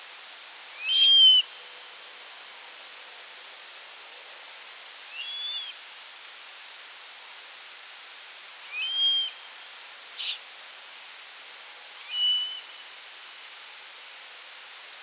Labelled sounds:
Eurasian Stone-curlew (Burhinus oedicnemus)
- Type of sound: call, flight call
- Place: Tudela (near Ablitas), Navarra, Navarra, Spain
- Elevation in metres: 380
- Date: 2018-07-03 07:00